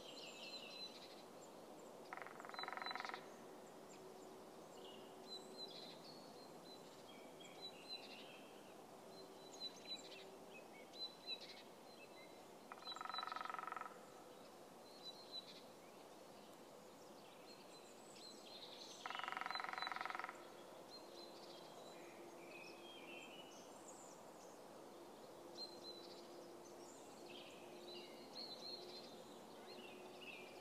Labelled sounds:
Lesser Spotted Woodpecker (Dryobates minor)